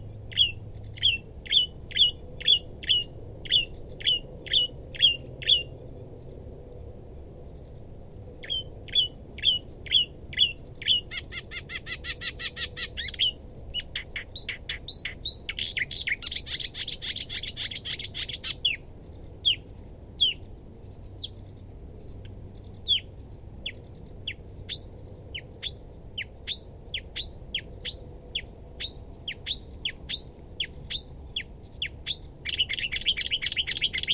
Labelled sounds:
Marsh Warbler (Acrocephalus palustris)
- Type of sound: song